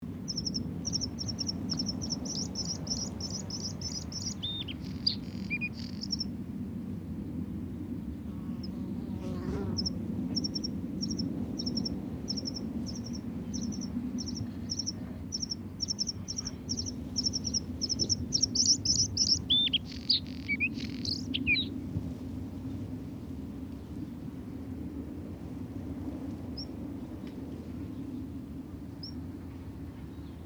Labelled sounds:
Bluethroat (Luscinia svecica)
- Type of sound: song
- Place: De Kerf (near Schoorl), Bergen, Noord-Holland, Netherlands
- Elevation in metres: 0
- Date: 2021-06-01 9:30